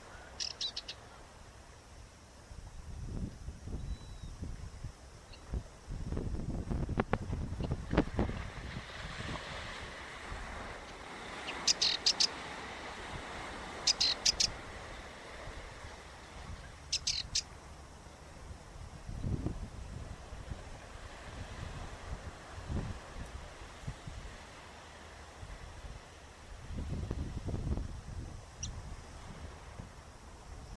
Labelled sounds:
Sardinian Warbler (Curruca melanocephala)
- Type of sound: call